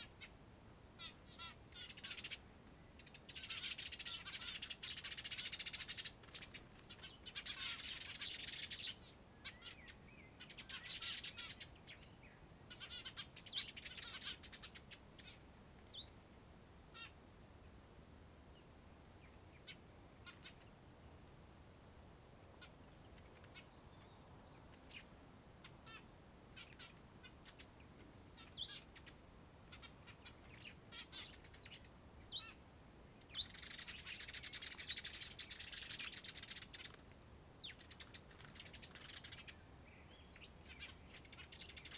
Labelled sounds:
Eurasian Tree Sparrow (Passer montanus)